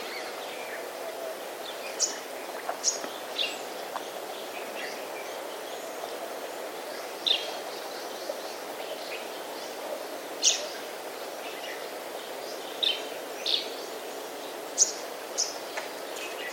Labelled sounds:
Purple Sunbird (Cinnyris asiaticus)
- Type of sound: song
- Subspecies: asiaticus
- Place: Sinhagad valley, Pune, Maharashtra, India
- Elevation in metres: 750
- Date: 2011-01-28 08:34